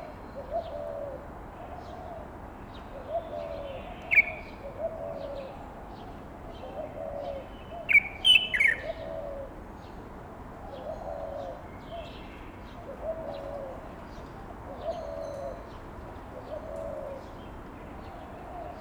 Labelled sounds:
Light-vented Bulbul (Pycnonotus sinensis)